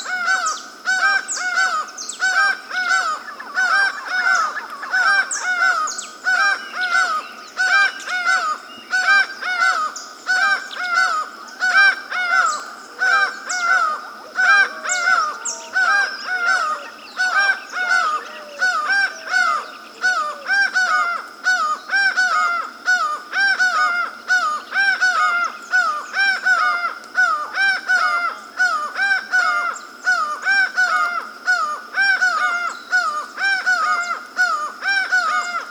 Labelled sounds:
Laughing Falcon (Herpetotheres cachinnans)